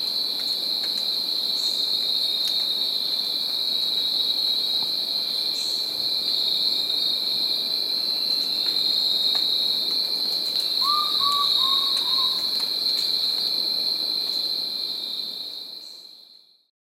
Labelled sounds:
Rufous-bellied Nighthawk (Lurocalis rufiventris)
- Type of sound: song